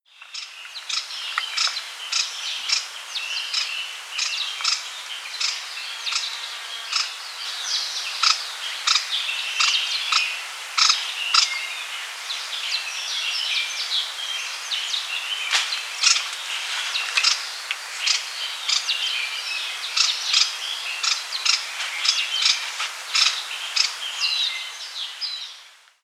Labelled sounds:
Mountain Tailorbird (Phyllergates cucullatus)
- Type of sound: call
- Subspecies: coronatus
- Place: Doi Pha Hom Pok National Park (Doi Lang East), Thailand
- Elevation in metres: 1800
- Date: 2020-12-16 16:07